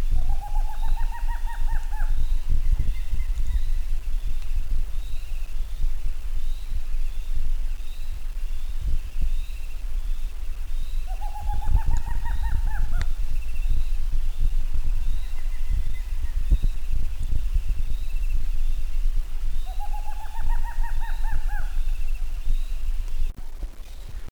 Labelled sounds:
Koepcke's Screech Owl (Megascops koepckeae)
- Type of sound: song